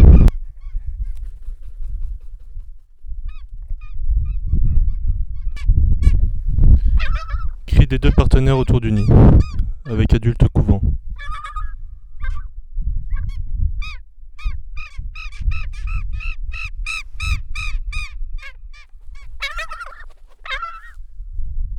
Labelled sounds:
Brown Skua (Stercorarius antarcticus)